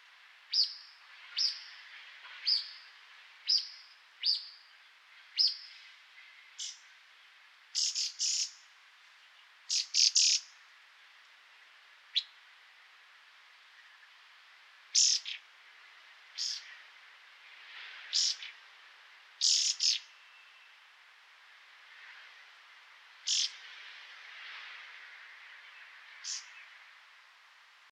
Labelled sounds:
White-browed Laughingthrush (Pterorhinus sannio)
- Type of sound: call